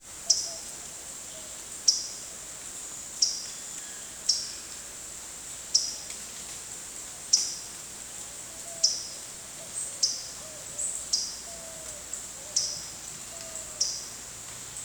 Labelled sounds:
Northern Waterthrush (Parkesia noveboracensis)
- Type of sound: call
- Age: adult
- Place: Lepanto District (near Jicaral), Provincia de Puntarenas, Costa Rica
- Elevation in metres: 40
- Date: 2020-04-04 08:30